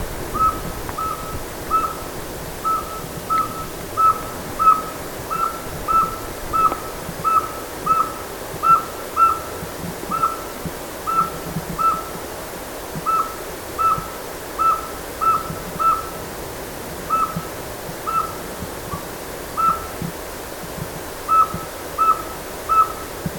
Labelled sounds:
Northern Saw-whet Owl (Aegolius acadicus)
- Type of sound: song
- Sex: male
- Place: Angeles Crest Highway, Cedar Spring Gate, San Gabriel Mountains, Los Angeles County, California, United States
- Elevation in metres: 2000
- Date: 2019-05-25 21:47
- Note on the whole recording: Male advertising toots recorded at a range of about 10 meters while the bird was perched in thick trees (either Jeffrey pine or white fir). Equipment: Sony PCM-M10, Sennheiser ME62, and a Telinga 22 inch parabola hand-held. Edits: trimmed and normalized to -3 dB